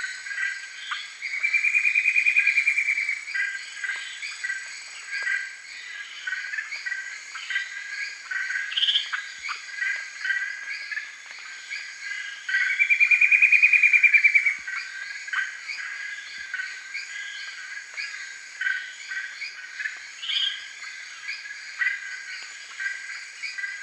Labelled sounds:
Tapajos Fire-eye (Pyriglena similis)
- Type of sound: song